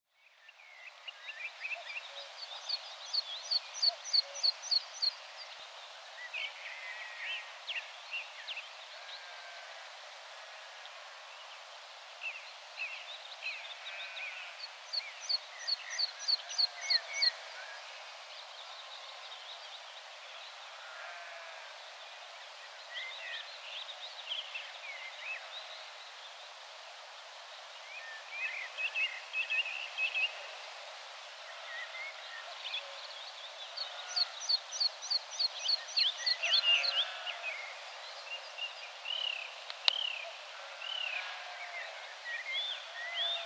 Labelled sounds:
Meadow Pipit (Anthus pratensis)
- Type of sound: song
- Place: Filgyn Common, Carmarthenshire, Wales, United Kingdom
- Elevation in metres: 320
- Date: 2019-06-09 21:35